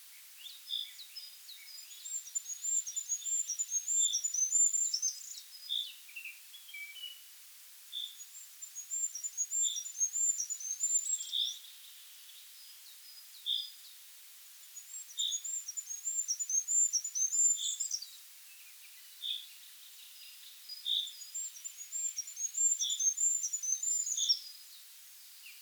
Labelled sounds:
Goldcrest (Regulus regulus)
- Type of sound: song